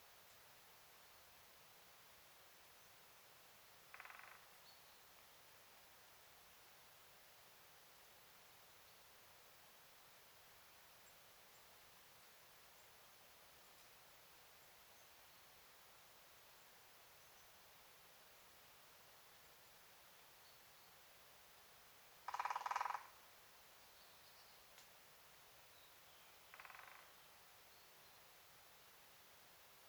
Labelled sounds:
Great Spotted Woodpecker (Dendrocopos major)